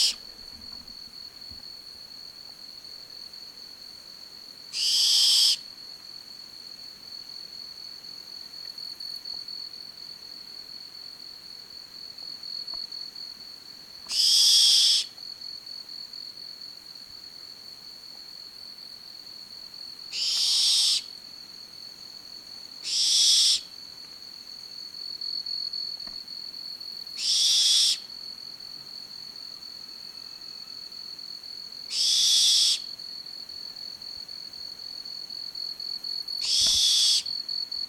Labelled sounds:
Eastern Barn Owl (Tyto javanica)